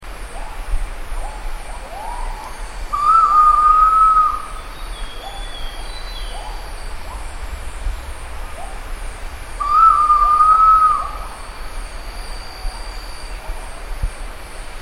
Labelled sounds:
Sumatran Ground Cuckoo (Carpococcyx viridis)
- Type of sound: song
- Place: Way Titias, Bukit Barisan Selatan NP, Lampung, Sumatra, Indonesia
- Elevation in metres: 900
- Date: 2008-04-04